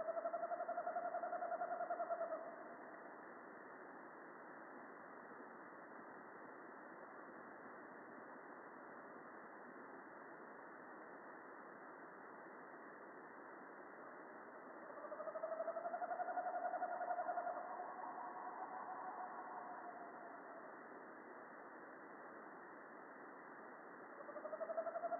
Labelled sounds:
Long-tufted Screech Owl (Megascops sanctaecatarinae)
- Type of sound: song